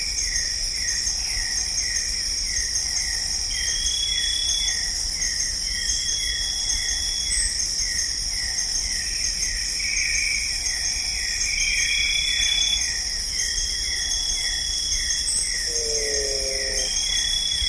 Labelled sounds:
Bonaparte's Nightjar (Caprimulgus concretus)
- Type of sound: song